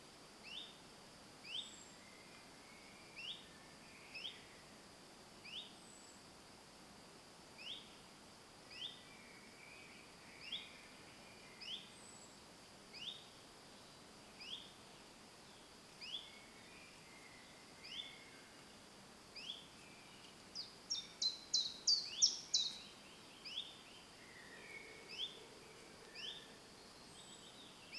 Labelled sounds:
Common Chiffchaff (Phylloscopus collybita)
- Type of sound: call, song
- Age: adult
- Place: Gmina Święciechowa (near Książęcy Las), Leszno County, Greater Poland Voivodeship, Poland
- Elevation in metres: 90
- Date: 2023-05-14 17:50
- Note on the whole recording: Edge of young alder forest adjacent to meadows complex in a small river valley. No edit